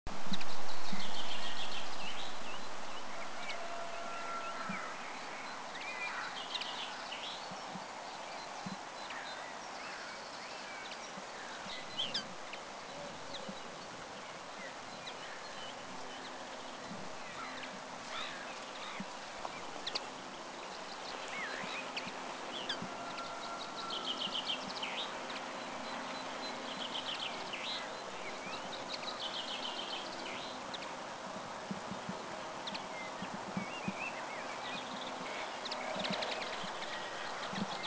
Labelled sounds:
Common Linnet (Linaria cannabina)
- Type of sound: call
- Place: Viersel, Antwerp, Flanders, Belgium
- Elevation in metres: 10
- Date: 2010-05-15 08:00